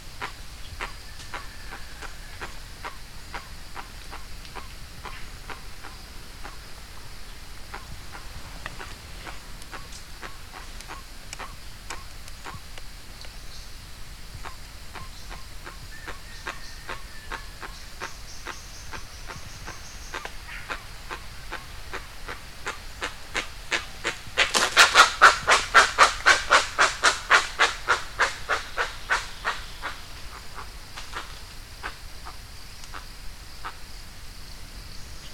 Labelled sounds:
Rusty-margined Guan (Penelope superciliaris)
- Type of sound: call